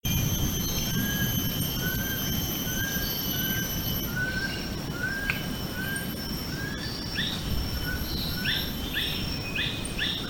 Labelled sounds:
Changeable Hawk-Eagle (Nisaetus cirrhatus)
- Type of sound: call
- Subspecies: limnaeetus
- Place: Ayer Hitam Forest Reserve, Puchong, Selangor, Malaysia
- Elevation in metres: 50
- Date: 2021-04-22 14:57